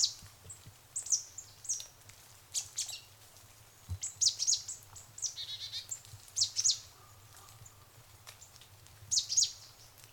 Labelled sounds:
Marsh Tit (Poecile palustris)
- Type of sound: call